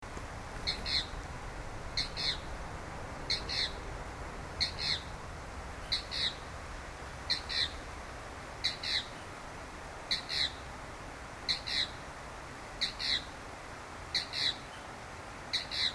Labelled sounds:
White-browed Tapaculo (Scytalopus superciliaris)
- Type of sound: song
- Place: Apeadoro Militar Gral. Munoz, KM41 on Ruta 307, c.17.5km south of Tafi del Valle, Tucuman, Argentina
- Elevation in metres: 1614
- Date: 2011-10-26 18:36
- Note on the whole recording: After playback. Distance to mic. 10m, watched singing from rocks. One of several singing here